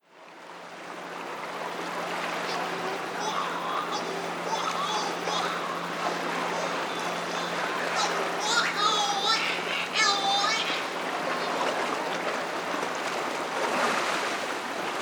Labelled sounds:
Scopoli's Shearwater (Calonectris diomedea)
- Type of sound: flight call
- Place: Marseille, Bouches-du-Rhône, Provence-Alpes-Côte d'Azur, France
- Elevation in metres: 30
- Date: 2015-07-14 23:30